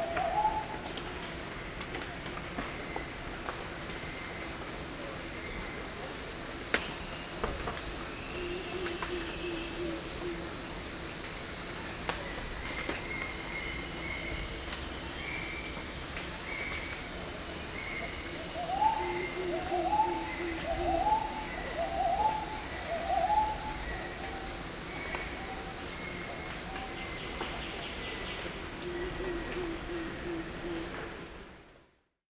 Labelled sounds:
Sultan's Cuckoo-Dove (Macropygia doreya)
- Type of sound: song